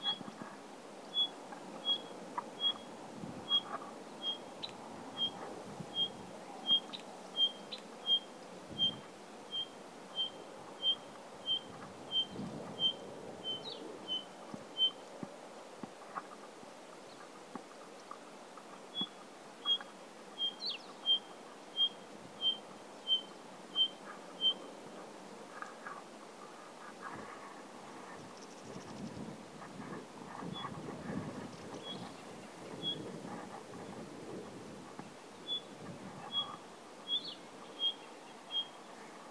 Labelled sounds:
Pririt Batis (Batis pririt)
- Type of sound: song
- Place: Wolmaransstad, Southern DC, North West, South Africa
- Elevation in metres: 1400
- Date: 2018-06-12 08:30
- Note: Bird calling from mixed thornveld/ Call only shortened, no other change